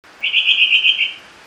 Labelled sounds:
Pale-breasted Thrush (Turdus leucomelas)
- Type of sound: alarm call
- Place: Setor Samambaia, mata seca, perto da UFG-Agronomia, Goiânia-Goiás, Brazil
- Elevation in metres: 750
- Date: 2017-08-21 15:48